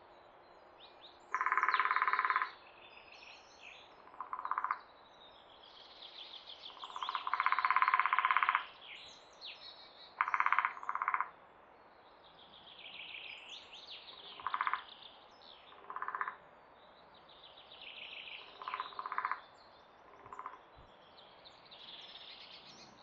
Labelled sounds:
Lesser Spotted Woodpecker (Dryobates minor)
- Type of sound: drumming